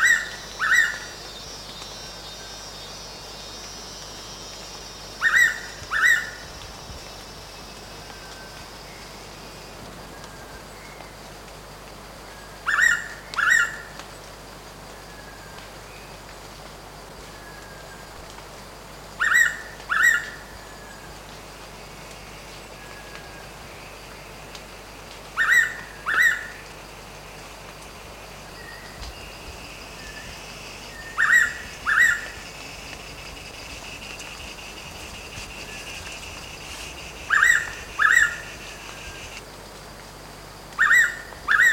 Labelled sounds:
Blue-winged Pitta (Pitta moluccensis)
- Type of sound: song